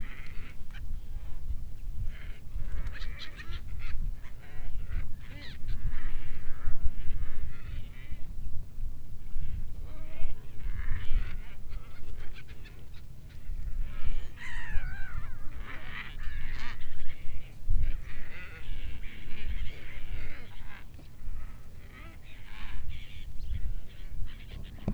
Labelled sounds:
Glossy Ibis (Plegadis falcinellus)
- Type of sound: call
- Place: Cabo Espichel, Portugal
- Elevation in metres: 130
- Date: 2022-12-02 11:28